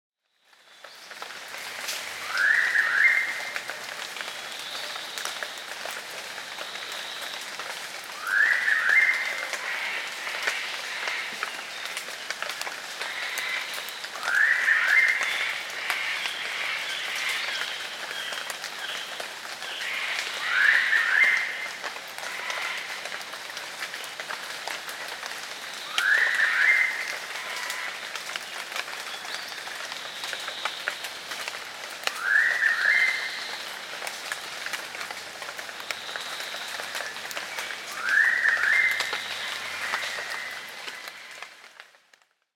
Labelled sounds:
Noisy Pitta (Pitta versicolor)
- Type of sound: song
- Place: Koah, Queensland, Australia
- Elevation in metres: 420
- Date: 2013-11-01 08:30